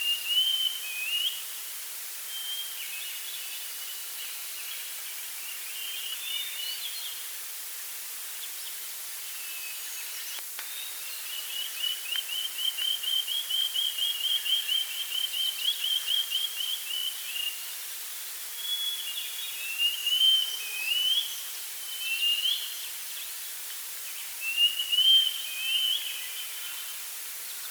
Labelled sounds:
Greater Pewee (Contopus pertinax)